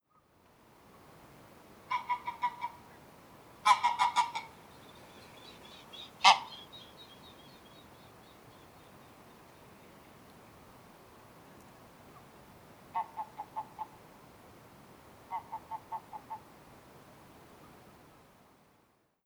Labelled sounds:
Greylag Goose (Anser anser)
- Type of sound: flight call
- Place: Loona, Saaremaa Parish, Saare maakond, Estonia
- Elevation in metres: 10
- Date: 2022-03-30 06:30